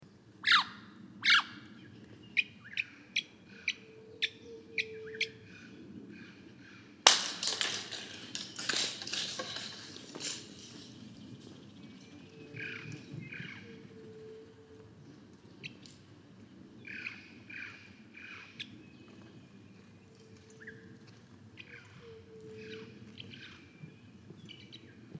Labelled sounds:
Black-throated Magpie-Jay (Calocitta colliei)
- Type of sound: call
- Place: Copala, Concordia, Sinaloa, Mexico
- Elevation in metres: 400
- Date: 2019-04-19 18:37
- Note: two types of calls before the pod of a Haba tree exploded, after which the bird flew off with a few soft calls